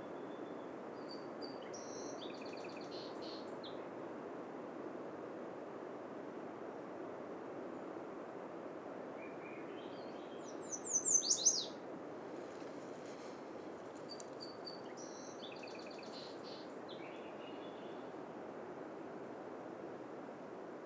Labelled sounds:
American Redstart (Setophaga ruticilla)
- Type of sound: song